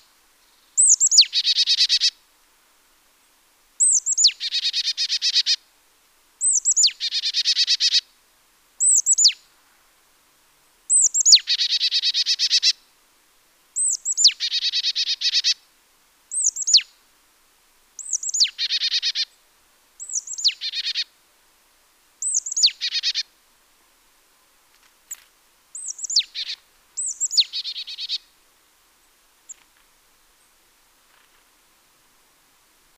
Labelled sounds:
Marsh Tit (Poecile palustris)
- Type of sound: alarm call